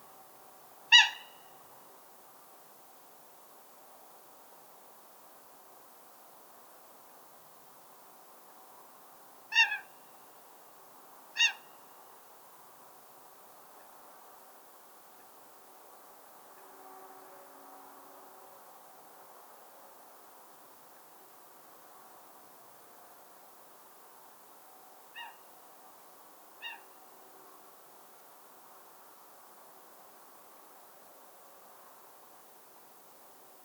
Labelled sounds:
Eurasian Coot (Fulica atra)